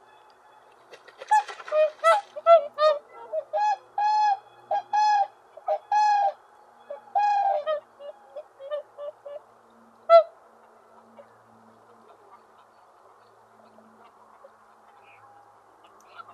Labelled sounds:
Whooper Swan (Cygnus cygnus)
- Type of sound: call